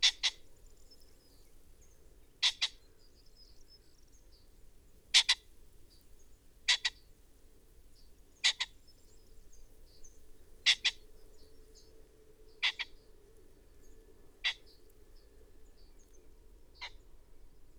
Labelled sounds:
Common Pheasant (Phasianus colchicus)